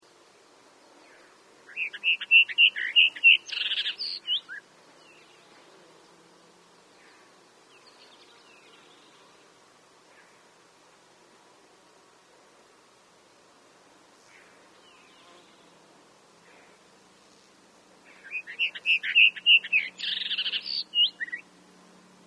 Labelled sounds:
Common Rock Thrush (Monticola saxatilis)
- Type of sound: song
- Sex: male
- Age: adult
- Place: Bagà, el Berguedà, Catalunya, Spain
- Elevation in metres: 800
- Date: 2022-05-22 12:00